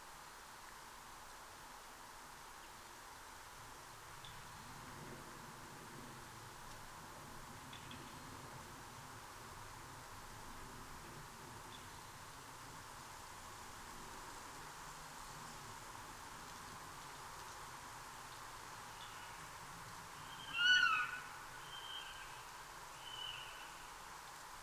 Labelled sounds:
Eurasian Jay (Garrulus glandarius)